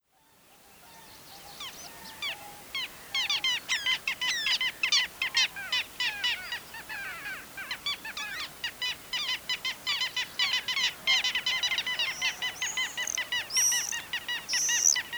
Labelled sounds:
Little Gull (Hydrocoloeus minutus)
- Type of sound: call, flight call
- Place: Sääre, Saaremaa Parish, Saare maakond, Estonia
- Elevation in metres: 0
- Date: 2020-06-28 06:00